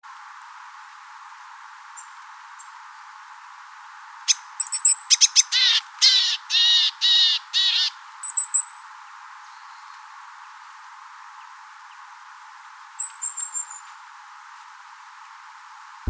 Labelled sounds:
Willow Tit (Poecile montanus)
- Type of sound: call
- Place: Cheboksary, gorod Cheboksary, Республика Чувашская - Чувашия, Russian Federation
- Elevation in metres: 190
- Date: 2016-10-05 09:30